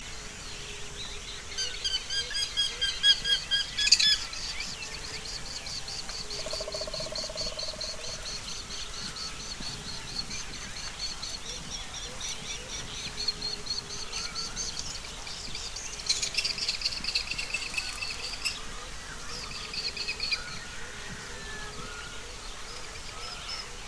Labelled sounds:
Bat Falcon (Falco rufigularis)
- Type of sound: call
- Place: El Salto area, San Luis Potosí, Mexico
- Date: 2000-06-07 10:00
- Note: ID certainty 100%. (Archiv. tape 104 side B track 51 seq. A)